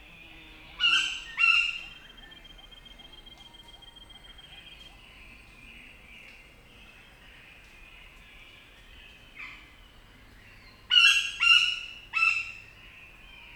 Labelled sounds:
Greater Yellownape (Chrysophlegma flavinucha)